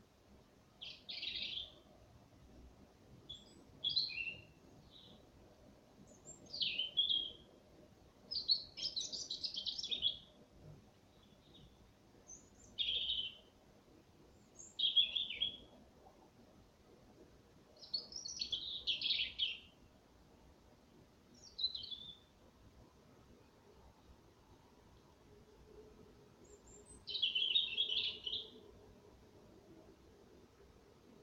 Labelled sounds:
European Robin (Erithacus rubecula)
- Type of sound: song